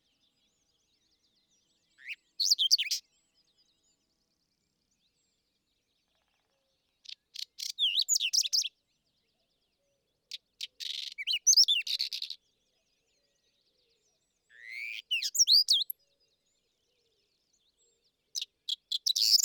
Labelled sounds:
Whinchat (Saxicola rubetra)